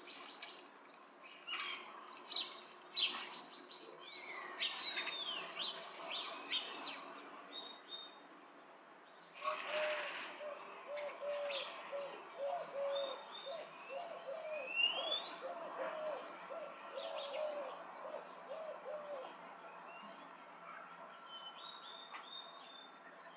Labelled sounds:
Common Starling (Sturnus vulgaris)
- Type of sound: song